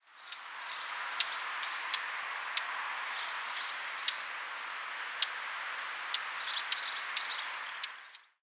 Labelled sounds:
Lesser Whitethroat (Curruca curruca)
- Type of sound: call
- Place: Tychy Hetmańska (near Tychy), Tychy, śląskie, Poland
- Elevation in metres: 260
- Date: 2019-06-01 09:40